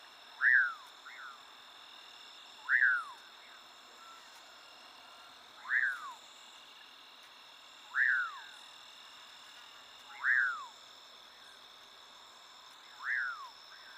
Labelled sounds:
Pauraque (Nyctidromus albicollis)
- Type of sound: song